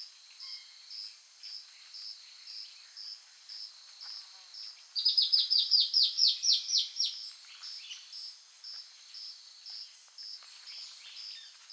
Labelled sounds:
Black-throated Antbird (Myrmophylax atrothorax)
- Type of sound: song